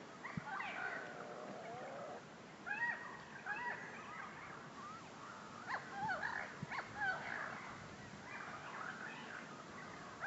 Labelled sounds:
Cuban Crow (Corvus nasicus)
- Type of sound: call